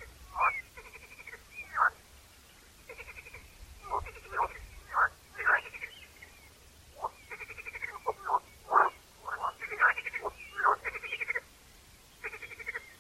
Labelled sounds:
Little Ringed Plover (Charadrius dubius)